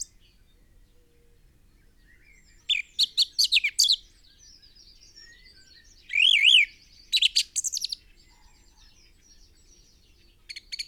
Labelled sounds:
Song Thrush (Turdus philomelos)
- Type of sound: song
- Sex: male
- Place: Ryedale District (near Helperthorpe), North Yorkshire, England, United Kingdom
- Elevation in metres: 80
- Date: 2014-04-15 05:30